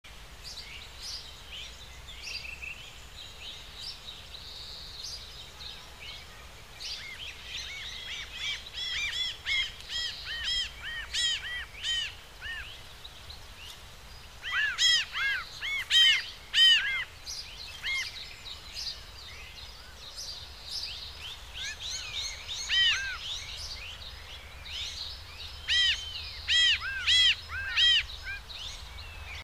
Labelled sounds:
Iberian Magpie (Cyanopica cooki)
- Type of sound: call, flight call
- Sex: female, male
- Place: río parroso, cantillana, sevilla, andalucía, Spain
- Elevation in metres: 20
- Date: 2017-06-04
- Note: secuencias de llamada de una pareja construyendo su nido en un pequeño acebuche. A veces acudían otros miembros que se suponen eran ayudantes de esta pareja. EL hábitat es una arboleda de eucaliptos y acebuches mezclados cerca de un río